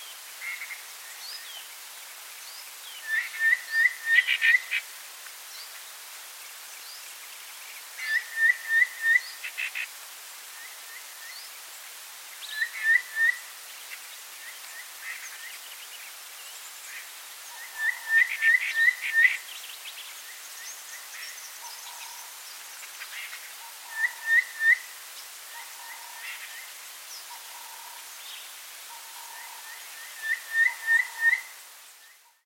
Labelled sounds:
Cape Batis (Batis capensis)